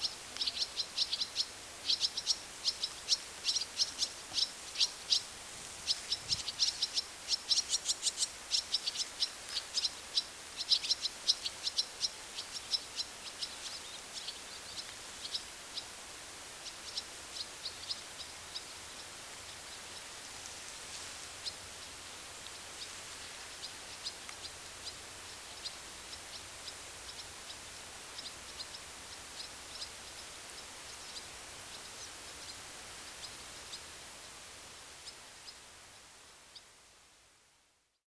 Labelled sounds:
Barn Swallow (Hirundo rustica)
- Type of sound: alarm call